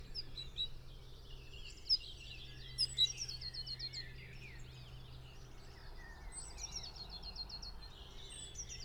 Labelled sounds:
Great Tit (Parus major)
- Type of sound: call
- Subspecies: newtoni
- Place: Ryedale District, (near West Lutton), North Yorkshire, England, United Kingdom
- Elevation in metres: 100
- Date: 2019-05-01 06:51